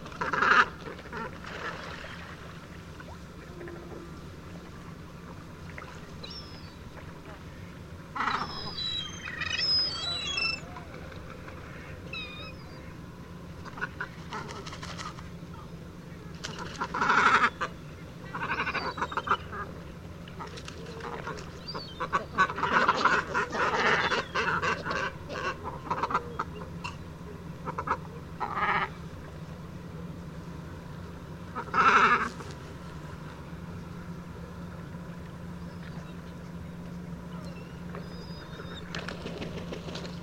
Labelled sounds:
Great Cormorant (Phalacrocorax carbo)
- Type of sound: call